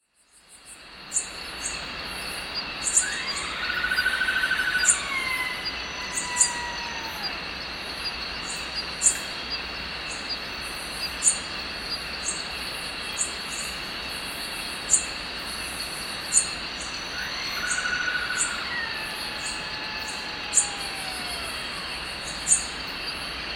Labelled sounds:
Javan Frogmouth (Batrachostomus javensis)
- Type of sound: song
- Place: Gunung Halimun NP, West Java, Indonesia
- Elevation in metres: 1300
- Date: 2015-02-18 23:00
- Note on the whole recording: Different call type - not seen but presumably this species